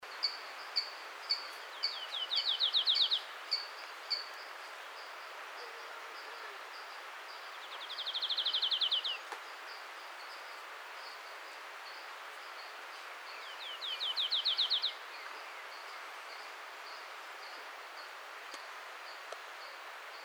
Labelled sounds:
Rand's Warbler (Randia pseudozosterops)
- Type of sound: song
- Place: Ranomafana trail, Ranomafana NP, Fianarantsoa Prov., Madagascar
- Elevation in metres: 800
- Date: 2007-11-21 06:40
- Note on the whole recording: Natural song. Very similar to song of Neomixis striatigula, but latter has more modulated intro notes